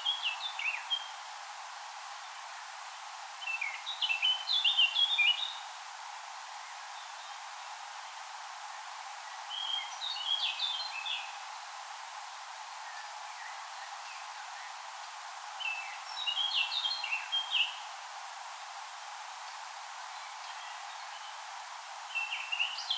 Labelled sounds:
Eurasian Blackcap (Sylvia atricapilla)
- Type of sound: song